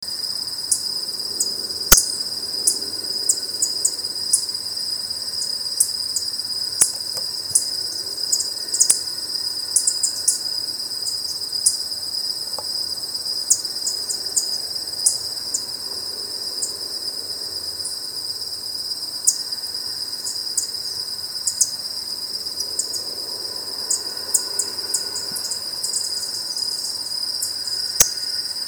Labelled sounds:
Hooded Tanager (Nemosia pileata)
- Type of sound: call
- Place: Três Lagoas, Três Lagoas, Mato Grosso do Sul, Brazil
- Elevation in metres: 320
- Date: 2019-07-26 05:30
- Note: FCF 2686